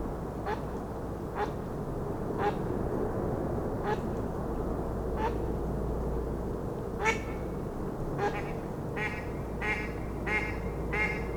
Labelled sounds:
Mallard (Anas platyrhynchos)
- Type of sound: autumn call